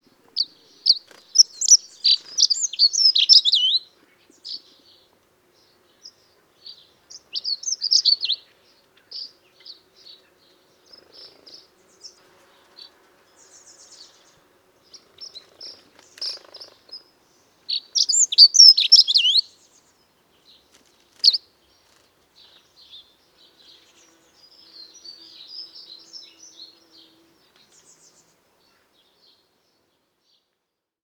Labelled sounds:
Dunnock (Prunella modularis)
- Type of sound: song
- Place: Broomley, Northumberland, United Kingdom
- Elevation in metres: 90
- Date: 2013-07-08 06:07